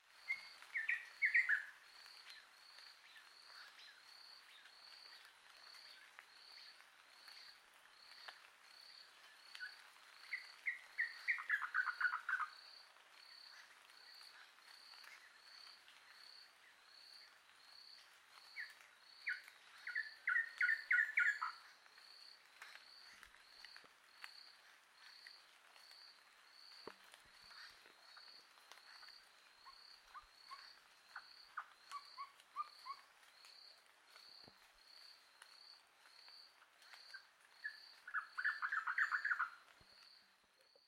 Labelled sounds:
Western Nicator (Nicator chloris)
- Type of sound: song
- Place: Libassa Ecolodge, Margibi, Liberia
- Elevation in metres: 10
- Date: 2015-05-31 08:00
- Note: Recorded during light rain